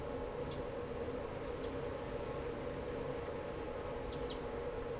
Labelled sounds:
Eurasian Skylark (Alauda arvensis)
- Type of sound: nocturnal flight call
- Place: Minnertsga, Waadhoeke, Friesland, Netherlands
- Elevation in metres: 0
- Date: 2021-10-28 21:30